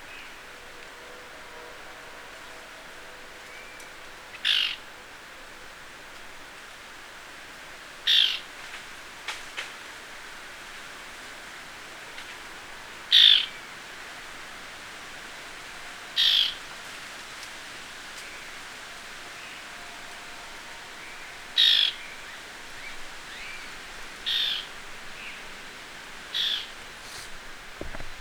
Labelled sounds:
Dusky Antbird (Cercomacroides tyrannina)
- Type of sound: call